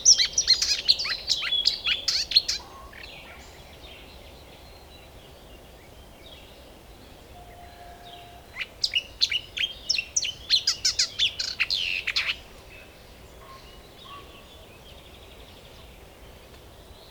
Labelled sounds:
Marsh Warbler (Acrocephalus palustris)
- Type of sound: song